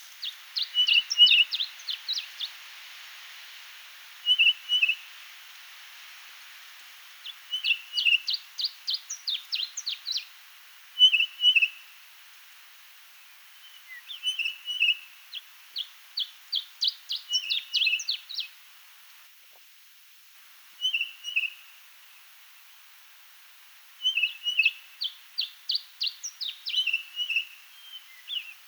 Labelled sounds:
Bokmakierie (Telophorus zeylonus)
- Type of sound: song
- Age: adult
- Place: Sani Pass road mid section, Maloti-Drakensberg Park (near Mkhomazi Wilderness area), East Griqualand, KwaZulu-Natal, South Africa
- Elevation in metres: 2200
- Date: 2022-12-04 10:44